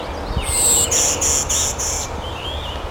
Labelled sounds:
Golden-winged Warbler (Vermivora chrysoptera)
- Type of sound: song
- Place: Milton, Halton Regional Municipality, Ontario, Canada
- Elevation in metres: 300
- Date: 2016-05-21 11:16